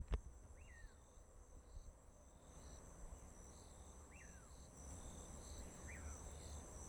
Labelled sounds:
Pauraque (Nyctidromus albicollis)
- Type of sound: song
- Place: Puerto Viejo, Sarapiqui, Heredia, Costa Rica
- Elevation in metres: 50
- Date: 2019-02-21 18:00